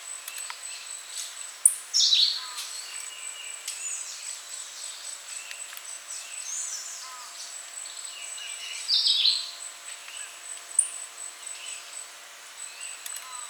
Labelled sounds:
Lesser Greenlet (Pachysylvia decurtata)
- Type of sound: song
- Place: Radisson Summit Hotel nature trail, Panamá, Panama
- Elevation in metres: 110
- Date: 2018-03-26 08:15
- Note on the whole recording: Dense forest along nature trail